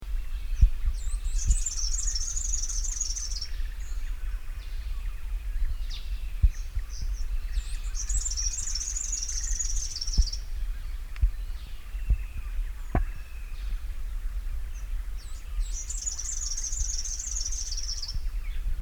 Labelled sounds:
Variegated Fairywren (Malurus lamberti)
- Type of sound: song
- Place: Mogo Creek, Yengo National Park, New South Wales, Australia
- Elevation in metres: 240